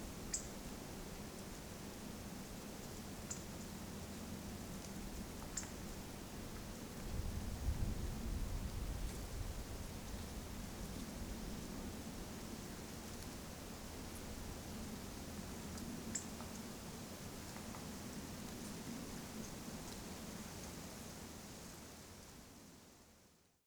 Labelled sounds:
Hawfinch (Coccothraustes coccothraustes)
- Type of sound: alarm call